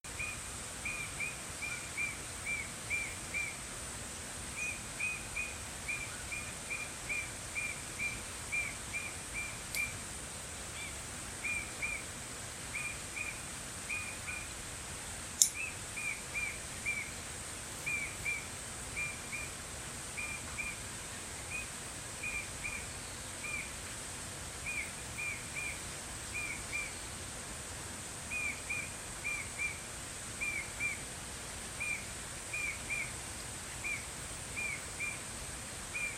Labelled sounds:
African Jacana (Actophilornis africanus)
- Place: Bakoumba, Lekoko, Haut-Ogooue, Gabon
- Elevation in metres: 600
- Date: 2021-07-16 10:45
- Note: In a sedges swamp